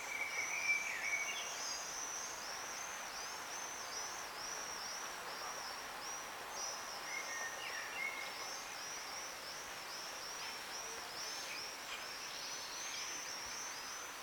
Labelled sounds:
Common Swift (Apus apus)